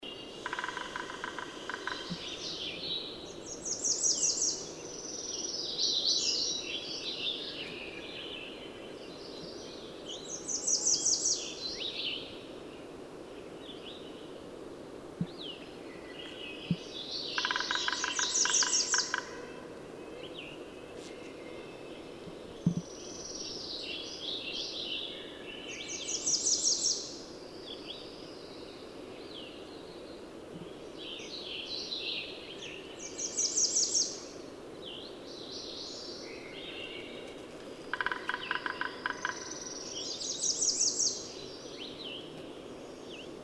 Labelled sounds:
Red-naped Sapsucker (Sphyrapicus nuchalis)
- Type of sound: drumming
- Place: Trout Creek, Wells Gray Provincial Park, British Columbia, Canada
- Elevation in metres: 750
- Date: 2014-06-28 06:27